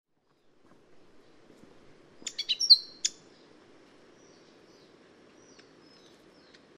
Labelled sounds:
Fiji Bush Warbler (Horornis ruficapilla)
- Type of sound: song
- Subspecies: ruficapilla
- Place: Vunisea - Namara Road, Kadavu, Fiji
- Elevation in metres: 100
- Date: 2012-06-28 17:01
- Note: Another type of song without the long introductory note.Bird singing in lowest strata on edge of secondary forest moving slowly through dense cover. Recording equipment: Telinga Pro 7 Stereo Dat Mic, Sound Devices 702